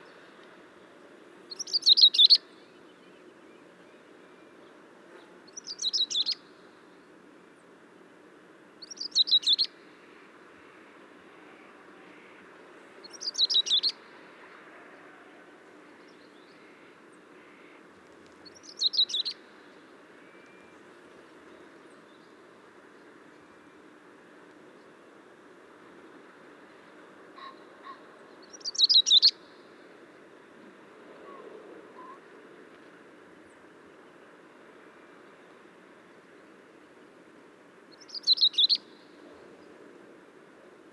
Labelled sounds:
Long-tailed Rosefinch (Carpodacus sibiricus)
- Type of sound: song